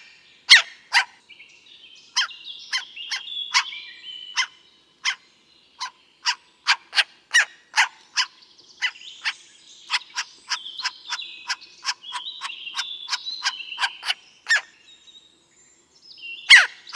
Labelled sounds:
European Green Woodpecker (Picus viridis)
- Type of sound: begging call